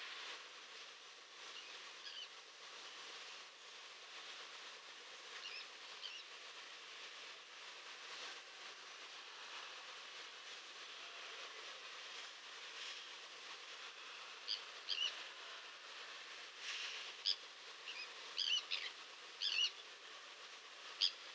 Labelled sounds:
Sandwich Tern (Thalasseus sandvicensis)
- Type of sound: flight call, nocturnal flight call
- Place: Plaça Vila VNG - Catalunya, Spain
- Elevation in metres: 20
- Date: 2023-03-23 18:56